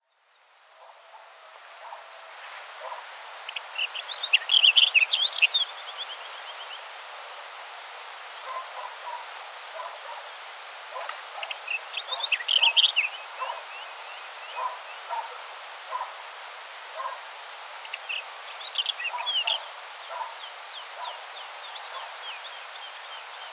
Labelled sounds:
Black Wheatear (Oenanthe leucura)
- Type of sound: song
- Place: Puerto de las Palomas, sierra de Grazalema, Cádiz, Andalucía, Spain
- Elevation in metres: 1200
- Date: 2019-04-22 12:30